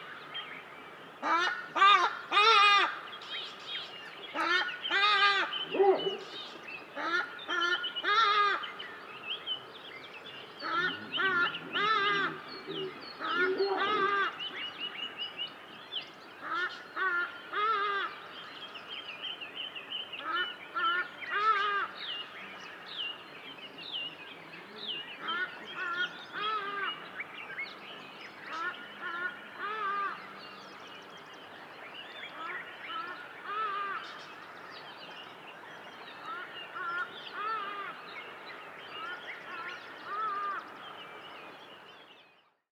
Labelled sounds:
Hadada Ibis (Bostrychia hagedash)
- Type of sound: flight call